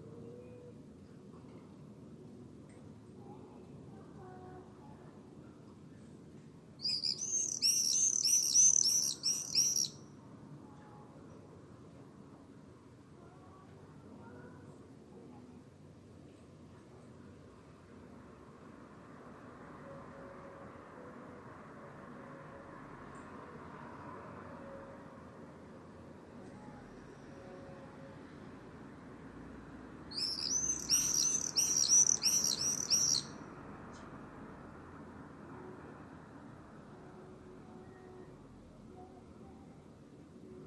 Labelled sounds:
Common Swift (Apus apus)
- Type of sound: duet